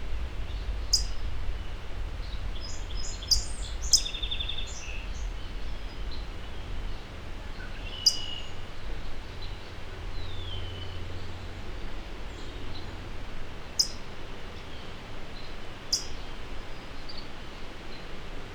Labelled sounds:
Prothonotary Warbler (Protonotaria citrea)
- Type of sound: song